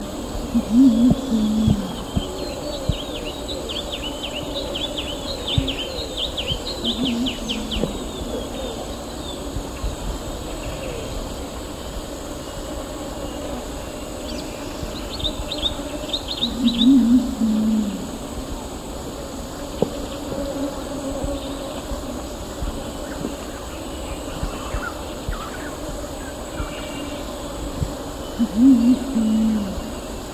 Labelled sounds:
Pinon's Imperial Pigeon (Ducula pinon)
- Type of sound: song
- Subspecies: jobiensis
- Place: Waropen Atas, Papua, Indonesia
- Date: 2007-05-03 09:23